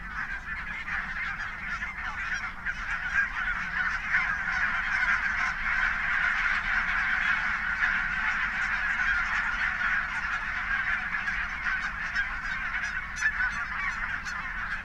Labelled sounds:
Barnacle Goose (Branta leucopsis)